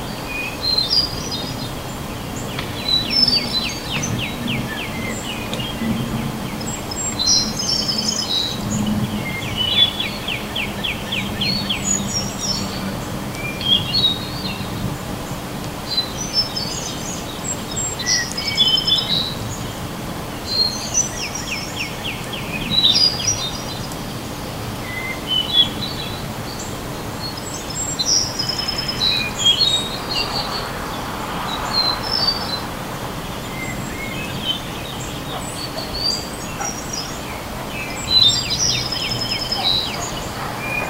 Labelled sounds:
Hermit Thrush (Catharus guttatus)
- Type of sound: song